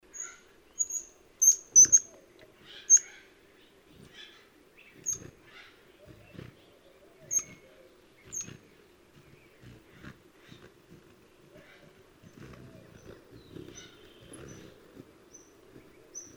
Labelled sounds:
Blue-throated Mountaingem (Lampornis clemenciae)
- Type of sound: call
- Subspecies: bessophilus
- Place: Portal, Arizona, United States
- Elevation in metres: 1400
- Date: 2016-05-08 05:23
- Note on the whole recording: interactions of up to three birds in thicket at dawn, the thicket being the site of the main male's seep song perch; interactions mostly 1-2 m up, but some chases extending higher and out of the thicket